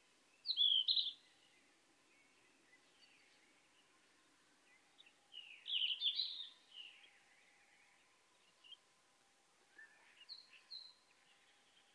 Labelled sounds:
Yellow-rumped Flycatcher (Ficedula zanthopygia)
- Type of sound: song